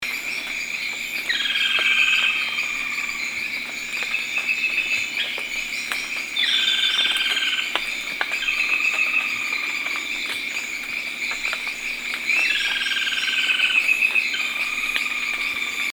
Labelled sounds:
Olive-backed Foliage-gleaner (Automolus infuscatus)
- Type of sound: song
- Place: Porto Velho, Rondônia, Brazil
- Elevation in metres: 110
- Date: 2015-11-07 05:30